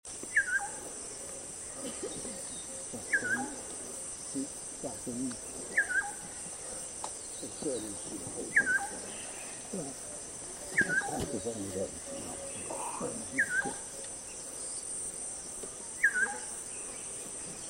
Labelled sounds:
Black-winged Oriole (Oriolus nigripennis)
- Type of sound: call
- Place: Antwikwaa, Kakum National Park, Ghana
- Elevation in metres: 150
- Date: 2013-03-28 09:00